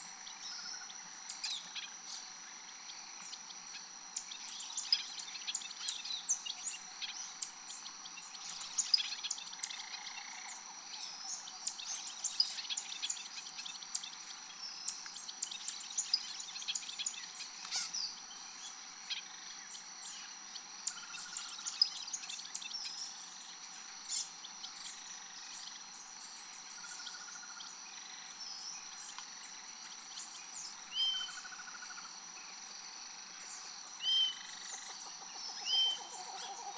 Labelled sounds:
Golden-rumped Euphonia (Chlorophonia cyanocephala)